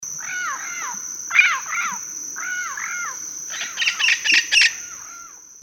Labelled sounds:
Scaly-headed Parrot (Pionus maximiliani)
- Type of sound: flight call
- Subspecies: siy
- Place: Aquidauana, MS. Fazenda Aguapé, Brazil
- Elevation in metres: 128
- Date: 2004-07-16 07:49